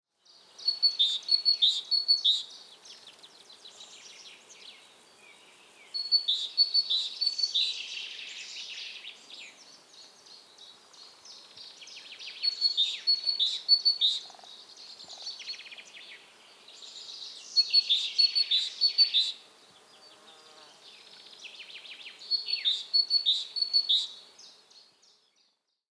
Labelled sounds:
Great Tit (Parus major)
- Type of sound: song
- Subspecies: intermedius
- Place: Darkesh, Maneh Va Samalqan, North Khorasan Province, Iran
- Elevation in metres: 1700
- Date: 2022-04-29 14:35